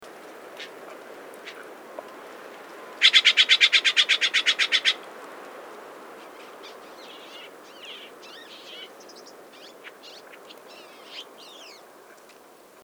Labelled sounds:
Steller's Jay (Cyanocitta stelleri)
- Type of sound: call
- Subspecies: macrolopha
- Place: Black Canyon of the Gunnison NP--South Rim, Montrose County, Colorado, United States
- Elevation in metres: 2400
- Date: 2015-04-21 14:08